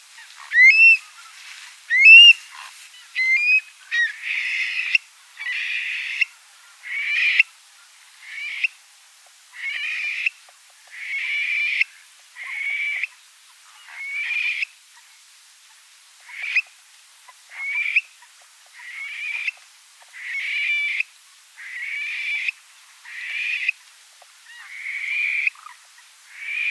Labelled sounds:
Eurasian Stone-curlew (Burhinus oedicnemus)